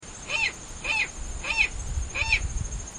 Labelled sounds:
Spotted Rail (Pardirallus maculatus)
- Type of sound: song
- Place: Banhado do Maçarico, Rio Grande, Rio Grande do Sul, Brazil
- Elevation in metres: 6
- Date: 2011-12-17 14:00
- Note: After playback; in bulrush-sawgrass marsh